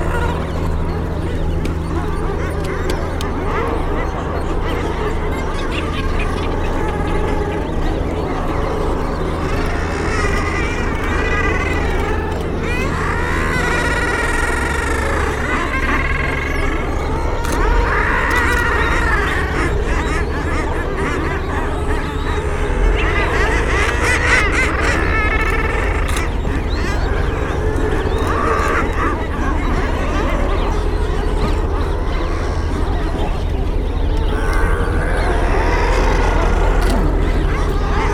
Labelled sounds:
Common Murre (Uria aalge)
- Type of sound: call